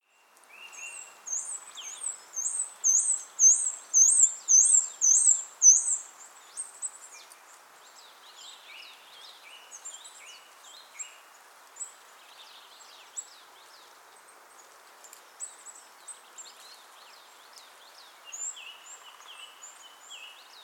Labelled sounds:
Eurasian Treecreeper (Certhia familiaris)
- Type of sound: call, song
- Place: Castillon-de-Larboust, Haute-Garonne, Occitanie, France
- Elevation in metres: 1300
- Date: 2021-03-28 10:45
- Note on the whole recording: High-pass filtered (1500Hz, 12dB). d100 + em172 clippy stereo